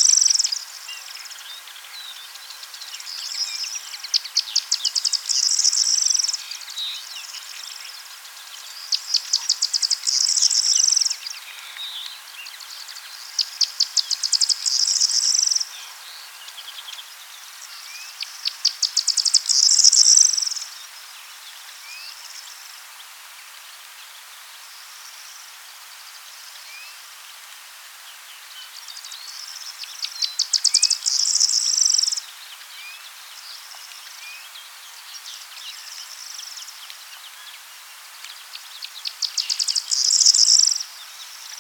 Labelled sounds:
Corn Bunting (Emberiza calandra)
- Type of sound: song